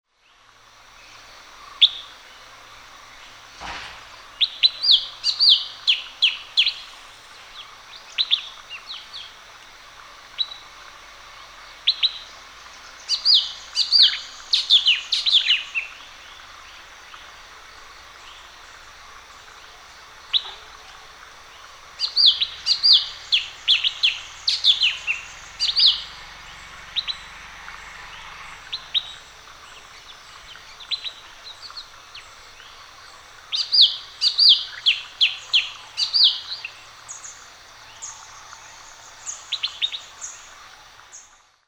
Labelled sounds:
Golden-fronted Leafbird (Chloropsis aurifrons)
- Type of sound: song
- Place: Munnar, India
- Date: 2008-12-17